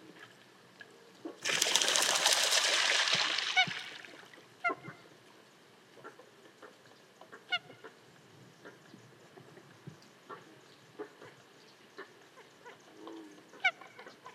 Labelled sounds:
American Coot (Fulica americana)